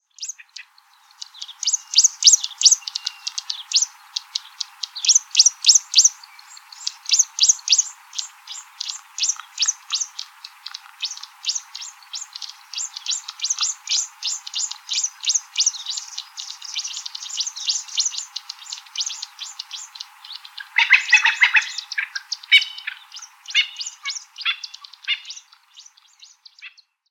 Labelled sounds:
Tawny-flanked Prinia (Prinia subflava)
- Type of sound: call
- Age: adult
- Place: Moqhaka Local Municipality, Northern Free State, Free State, South Africa
- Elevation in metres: 1300
- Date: 2021-03-05 07:00
- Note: Calling amongst con-specifics. In riverine vegetation